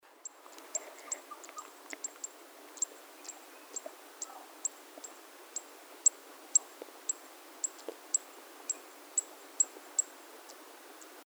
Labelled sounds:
Madagascar Cisticola (Cisticola cherina)
- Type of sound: song
- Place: Hotel Jardin du Roi, Isalo NP, Toliara Prov., Madagascar
- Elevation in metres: 800
- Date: 2008-11-22 05:45
- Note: Natural song in flight